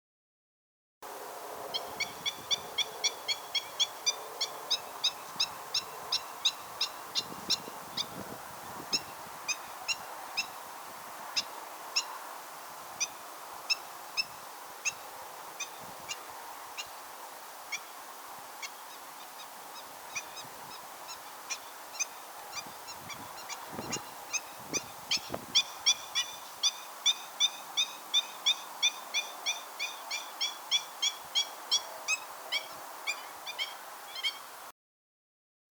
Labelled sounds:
Black-winged Stilt (Himantopus himantopus)
- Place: Málaga, Málaga, Andalucía, Spain
- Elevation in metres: 0
- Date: 2020-10-03 07:30